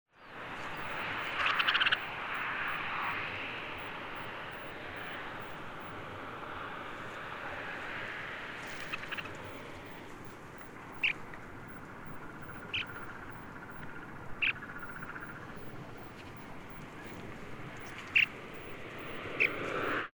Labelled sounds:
Pectoral Sandpiper (Calidris melanotos)
- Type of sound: call
- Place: United States Oyhut Game Range, Ocean Shores, Grays Harbor, Washington, United States
- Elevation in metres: 10
- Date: 2012-10-06 13:30